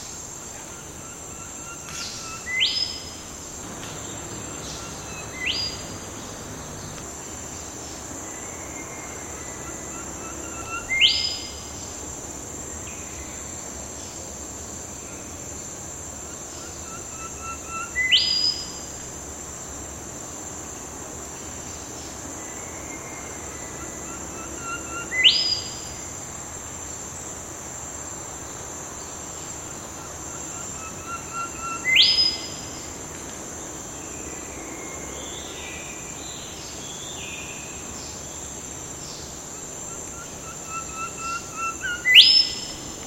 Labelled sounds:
Mangrove Whistler (Pachycephala cinerea)
- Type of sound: song
- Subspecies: cinerea
- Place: Kuala Sepetang, Larut Dan Matang, Perak, Malaysia
- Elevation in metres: 20
- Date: 2013-09-03 10:30